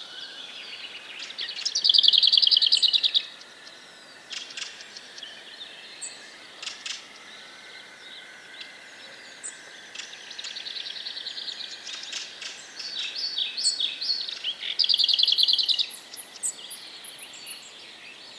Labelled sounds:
Lesser Whitethroat (Curruca curruca)
- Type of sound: song